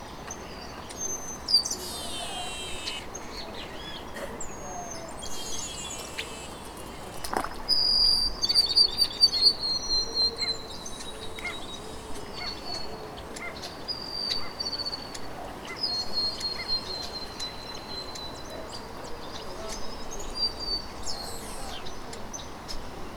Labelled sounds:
Chestnut-capped Blackbird (Chrysomus ruficapillus)